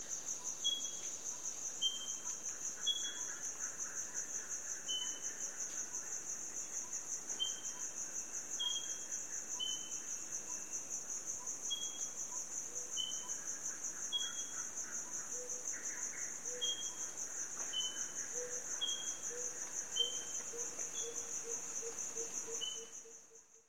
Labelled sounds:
Olive Sunbird (Cyanomitra olivacea)
- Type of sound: song
- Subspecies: guineensis
- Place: Forêt classée de Yapo, Lagunes District, Ivory Coast
- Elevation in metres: 70
- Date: 2020-01-16 11:30